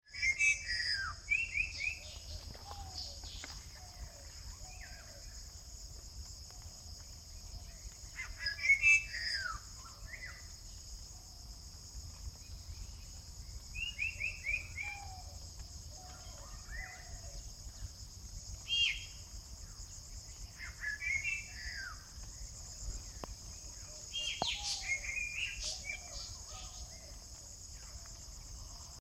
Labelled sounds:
Crow-billed Drongo (Dicrurus annectens)
- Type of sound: call
- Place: Chitwan (near Kumroz), Nepal
- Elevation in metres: 190
- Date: 2016-07-09 06:30